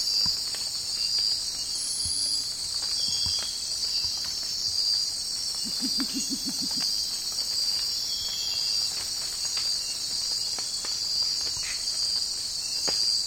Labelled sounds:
Spectacled Owl (Pulsatrix perspicillata)